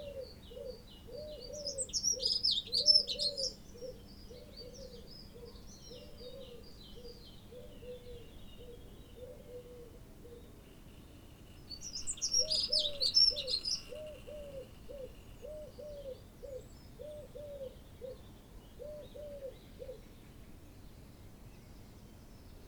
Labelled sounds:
Dunnock (Prunella modularis)
- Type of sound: song